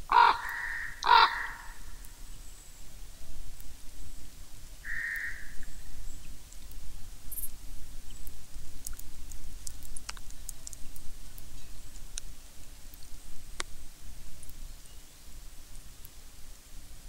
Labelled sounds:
Northern Raven (Corvus corax)
- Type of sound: call